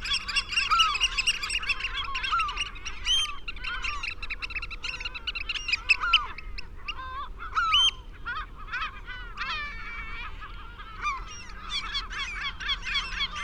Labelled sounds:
Eurasian Oystercatcher (Haematopus ostralegus)